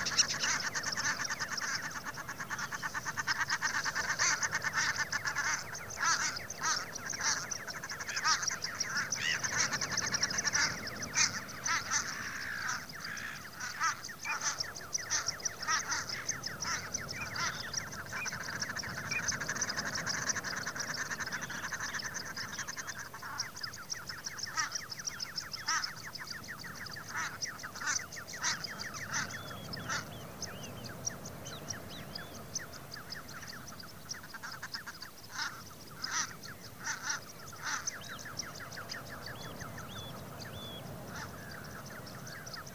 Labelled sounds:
Common Shelduck (Tadorna tadorna)
- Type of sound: nocturnal flight call